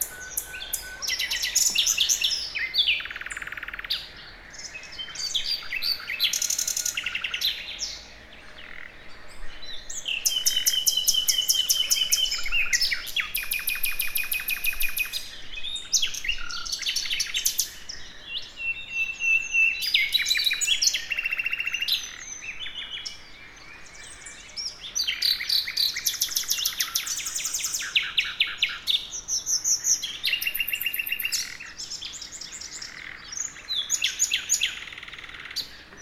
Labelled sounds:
Common Nightingale (Luscinia megarhynchos)
- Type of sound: song